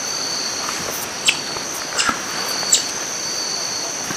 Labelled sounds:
Black-throated Mango (Anthracothorax nigricollis)
- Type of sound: call
- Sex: male
- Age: adult
- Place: Santa Rita do Novo Destino, Goiás, Chácara Jayrson, Brazil
- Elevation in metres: 500
- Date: 2020-06-23 9:33